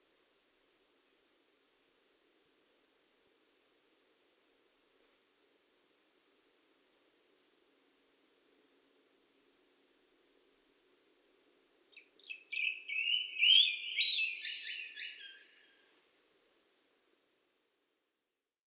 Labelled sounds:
Eurasian Pygmy Owl (Glaucidium passerinum)